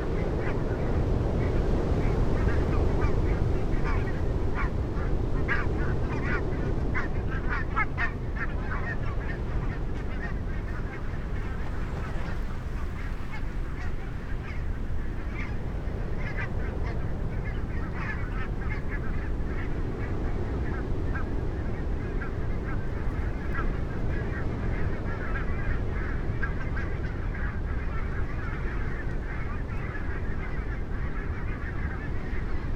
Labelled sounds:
Barnacle Goose (Branta leucopsis)